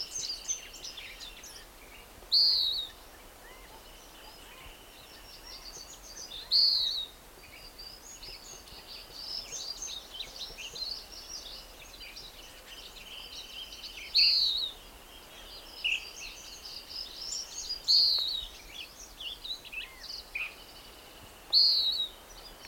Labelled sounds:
Western Wood Pewee (Contopus sordidulus)
- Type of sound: call
- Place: Blue Ridge Road, Solano County, California, United States
- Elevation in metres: 800
- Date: 2017-05-05 07:30